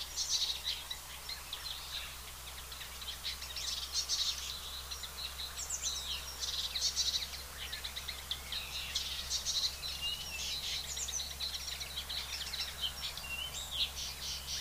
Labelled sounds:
Common Linnet (Linaria cannabina)